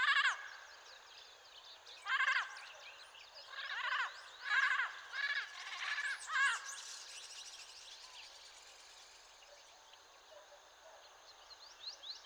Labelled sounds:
Yellow-headed Amazon (Amazona oratrix)